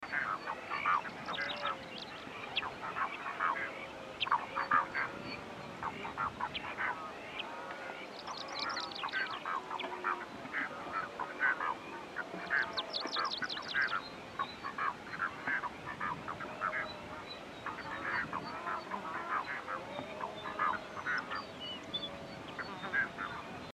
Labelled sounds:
Blue Korhaan (Eupodotis caerulescens)
- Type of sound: song
- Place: Wakkerstroom "Lark Loop", Pixley Ka Seme Local Municipality, Eastvaal District Council, Mpumalanga, South Africa
- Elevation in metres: 1900
- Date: 2019-11-04 06:16